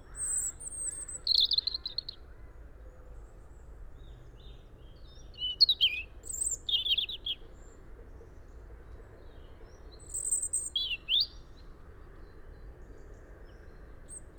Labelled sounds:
European Robin (Erithacus rubecula)
- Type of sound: song